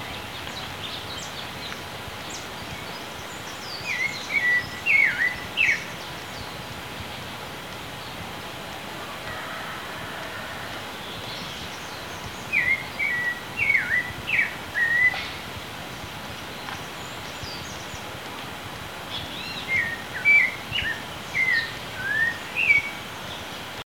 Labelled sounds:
Clay-colored Thrush (Turdus grayi)
- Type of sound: song